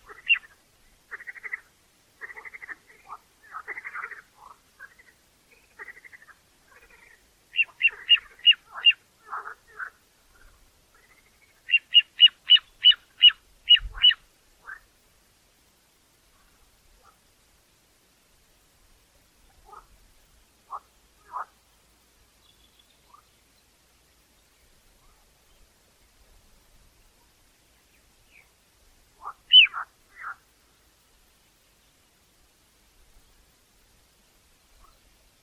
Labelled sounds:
Little Ringed Plover (Charadrius dubius)